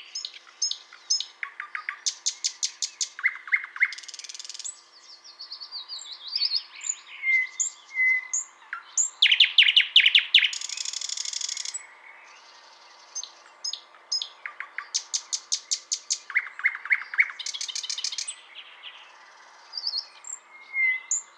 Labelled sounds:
Thrush Nightingale (Luscinia luscinia)